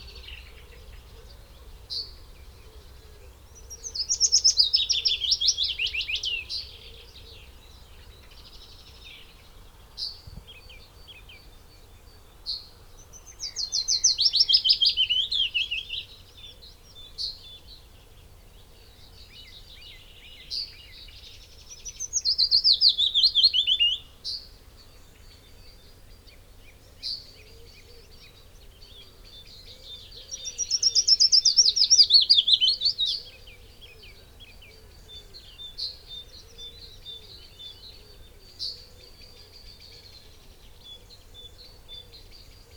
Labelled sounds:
Willow Warbler (Phylloscopus trochilus)
- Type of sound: song
- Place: Ryedale District (near East Lutton), North Yorkshire, England, United Kingdom
- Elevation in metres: 90
- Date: 2014-04-29 04:31